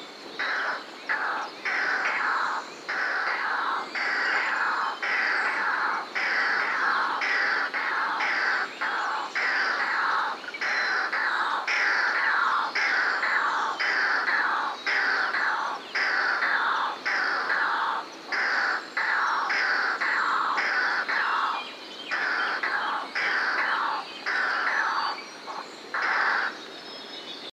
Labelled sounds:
Plain Bush-hen (Amaurornis olivacea)
- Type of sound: song